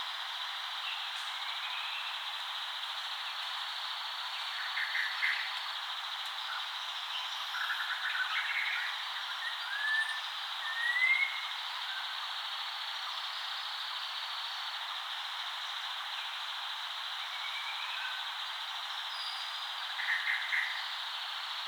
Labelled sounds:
Tanzanian Illadopsis (Illadopsis distans)
- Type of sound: song